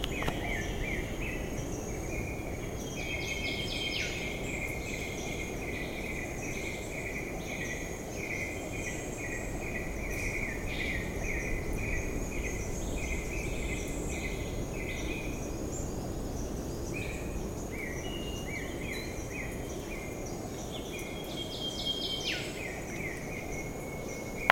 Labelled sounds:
Mangrove Whistler (Pachycephala cinerea)
- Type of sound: song
- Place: Alas Purwo National Park, Indonesia
- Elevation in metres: 5
- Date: 2016-09-04 15:30